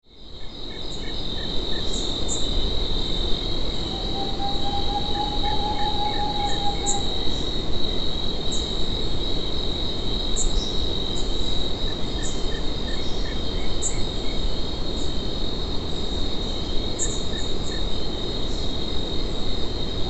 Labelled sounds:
Rufescent Screech Owl (Megascops ingens)
- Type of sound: song
- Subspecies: venezuelanus
- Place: Floridablanca, Santander, Colombia
- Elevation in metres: 1700
- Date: 2020-11-15 19:30